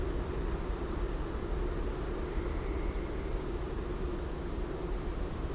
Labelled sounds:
Western Barn Owl (Tyto alba)
- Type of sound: call
- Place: Kabletromle, Skagen, Frederikshavn Municipality, North Denmark Region, Denmark
- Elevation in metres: 0
- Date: 2022-04-26 00:08